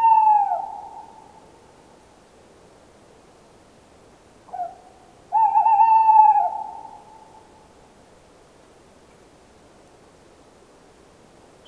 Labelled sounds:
Tawny Owl (Strix aluco)